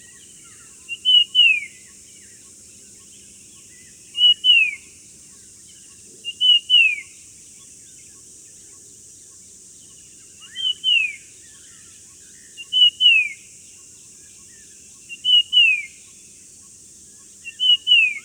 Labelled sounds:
Puff-throated Babbler (Pellorneum ruficeps)
- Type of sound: call